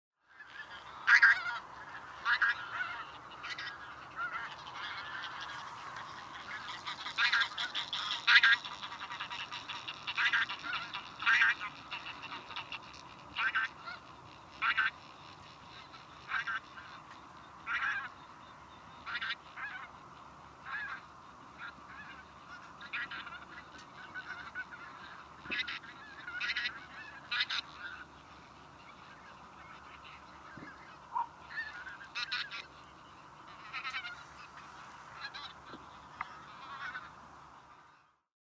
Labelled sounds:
Tundra Bean Goose (Anser serrirostris)
- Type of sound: call
- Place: Walsoorden, Hulst, Zeeland, Netherlands
- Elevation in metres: 0
- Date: 2019-12-29 12:00
- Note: Calls from a group of some 700 birds on a field